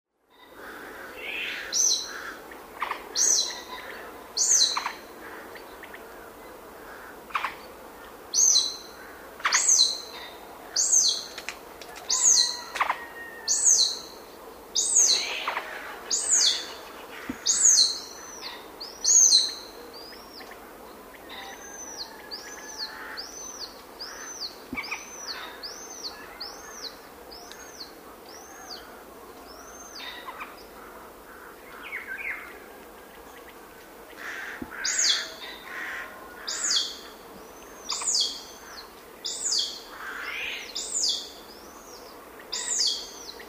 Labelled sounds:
Western Marsh Harrier (Circus aeruginosus)
- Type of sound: begging call, call, flight call
- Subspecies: aeruginosus
- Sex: male
- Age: adult, juvenile
- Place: Kiskunhalas, Kiskunhalas District, Bács-Kiskun, Hungary
- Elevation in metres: 130
- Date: 2020-08-13 09:00
- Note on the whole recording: From the start: - begging call of fledglings to approaching male with food and advertising call 0:02.641 ; 0:07.228